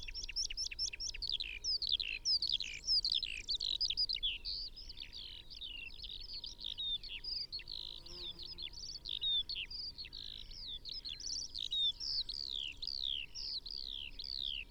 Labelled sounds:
Eurasian Skylark (Alauda arvensis)
- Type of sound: song
- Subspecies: arvensis
- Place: Ryedale District (near West Lutton), North Yorkshire, England, United Kingdom
- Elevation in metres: 120
- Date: 2023-06-28 07:12